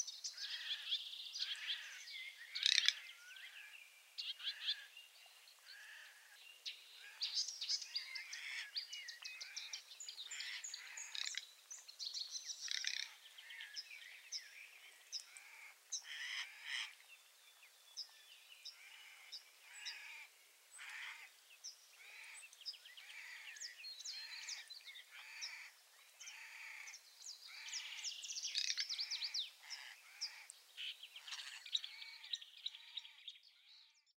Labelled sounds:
Garganey (Spatula querquedula)
- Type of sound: call